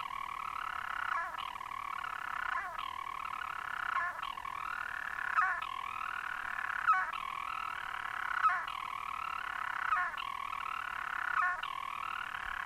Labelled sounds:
European Storm Petrel (Hydrobates pelagicus)
- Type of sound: song